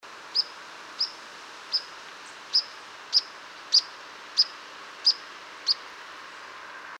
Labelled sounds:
European Pied Flycatcher (Ficedula hypoleuca)
- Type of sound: call
- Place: Esparreguera, riu Llobregat, Catalonia, Spain
- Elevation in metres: 70
- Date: 2017-09-02 09:00